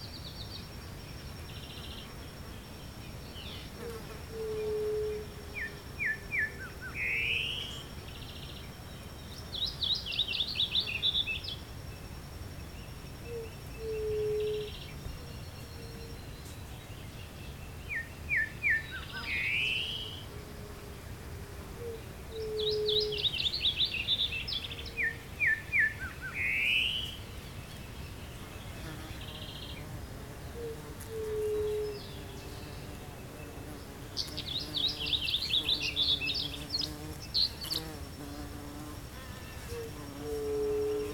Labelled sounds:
Southern Yellowthroat (Geothlypis velata)
- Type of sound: song